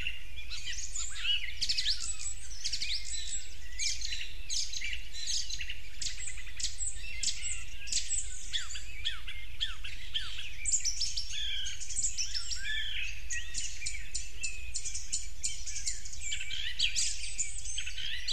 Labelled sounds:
Song Thrush (Turdus philomelos)
- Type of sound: song